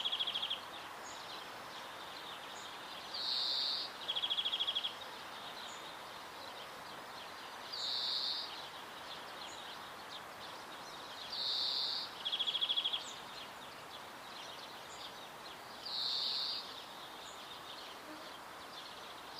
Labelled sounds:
European Greenfinch (Chloris chloris)